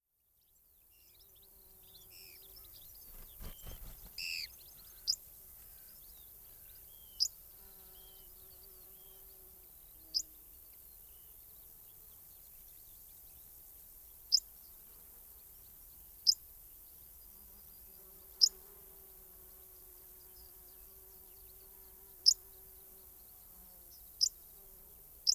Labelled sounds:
Corn Bunting (Emberiza calandra)
- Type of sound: begging call, call
- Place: Scratchy Bottom (near West Lulworth), Dorset, England, United Kingdom
- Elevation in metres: 70
- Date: 2022-07-08 08:30
- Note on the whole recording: Recorded passively in wildlife rich, sympathetically farmed grassland with several singing birds - I only heard the almost tern-like call at 00:02, 00:04, 02:35 & 03:19 when fledged juveniles were near adults but I'm not sure if the juvenile was begging or the adult was making the call